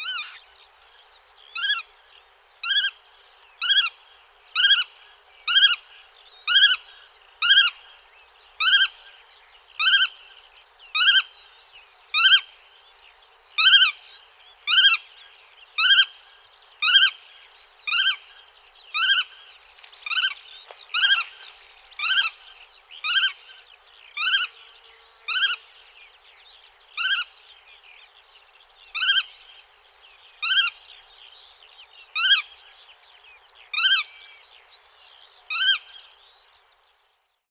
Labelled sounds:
Black-tailed Godwit (Limosa limosa)